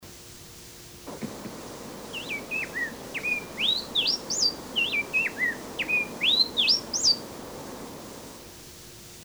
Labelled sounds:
Inca Wren (Pheugopedius eisenmanni)
- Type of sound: song
- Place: Cusco: 'Inca Trail' between Wynnawaynu and Machu Picchu, Peru
- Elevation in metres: 2500
- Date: 1983-07-05